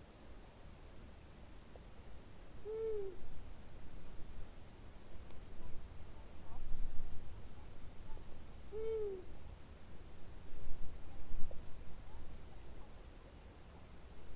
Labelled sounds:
Long-eared Owl (Asio otus)
- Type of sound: song